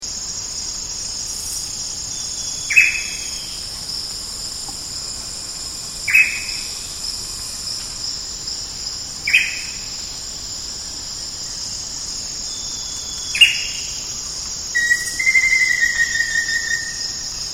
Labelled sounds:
Black-faced Antthrush (Formicarius analis)
- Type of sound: call
- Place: Sachavacayoc Lodge, Tambopata, Peru
- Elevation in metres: 270
- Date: 2003-10-03 6:30
- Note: calls. one full song at end. saw two individuals singing incessantly at both edges of path